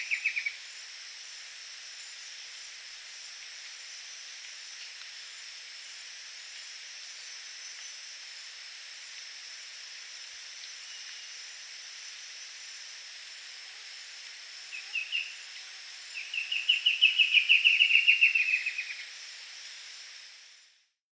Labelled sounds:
Moustached Antwren (Myrmotherula ignota)
- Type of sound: song